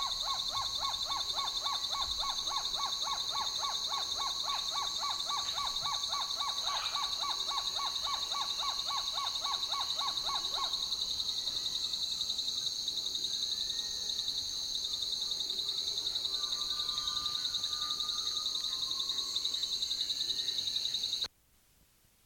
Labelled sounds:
Green-backed Trogon (Trogon viridis)